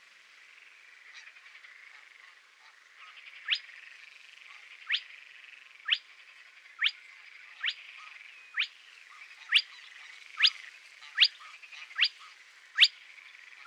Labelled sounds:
Spotted Crake (Porzana porzana)
- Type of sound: song